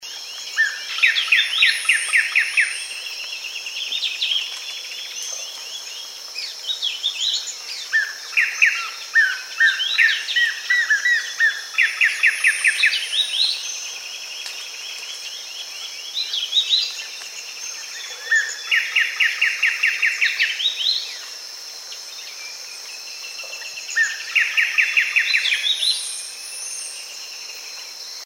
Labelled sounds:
Blackish Antbird (Cercomacroides nigrescens)
- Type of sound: song
- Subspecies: ochrogyna
- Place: Serra dos Carajás, PA, Brazil
- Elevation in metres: 230
- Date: 2006-01-19 08:15